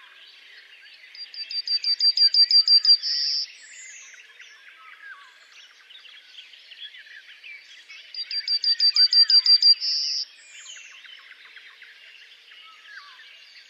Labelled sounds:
Yellowhammer (Emberiza citrinella)
- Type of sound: song